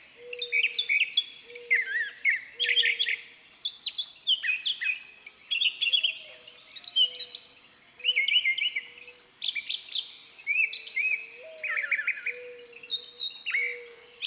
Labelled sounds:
Brown Thrasher (Toxostoma rufum)
- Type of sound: song